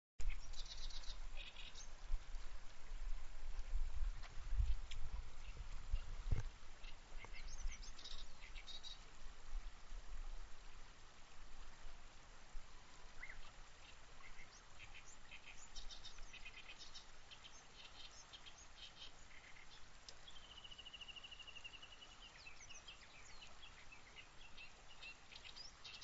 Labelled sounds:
Oriental Reed Warbler (Acrocephalus orientalis)
- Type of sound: song
- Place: Minokamo-shi, Gifu-ken, Japan
- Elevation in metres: 60
- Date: 2018-06-07 10:30
- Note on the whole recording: This Great reed warbler is singing all the courageous calls calling females all day long